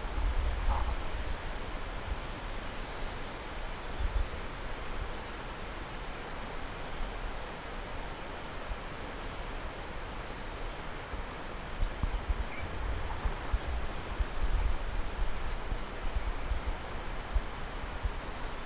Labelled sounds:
American Redstart (Setophaga ruticilla)
- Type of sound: song